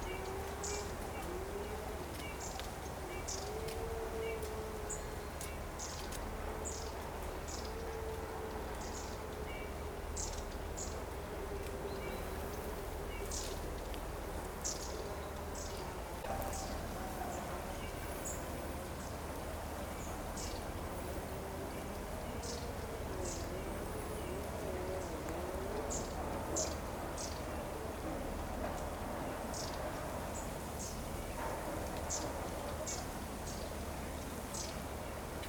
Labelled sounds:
Long-tailed Tit (Aegithalos caudatus)